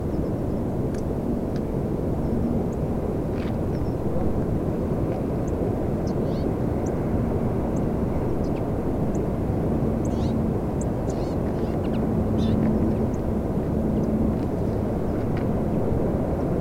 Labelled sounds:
Little Bunting (Emberiza pusilla)
- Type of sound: call, flight call
- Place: Telpost de Vulkaan, Westduinpark, Den Haag, Zuid-Holland, Netherlands
- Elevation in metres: 30
- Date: 2020-10-16 08:06